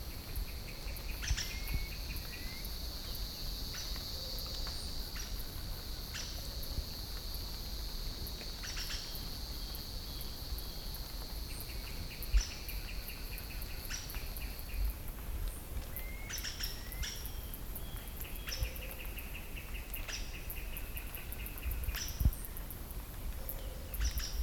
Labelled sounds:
Saffron Toucanet (Pteroglossus bailloni)
- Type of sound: song